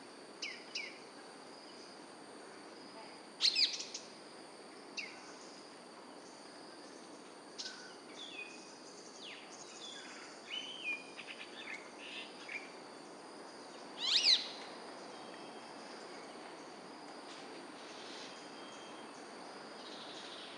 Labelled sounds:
Rose-ringed Parakeet (Psittacula krameri)
- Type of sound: call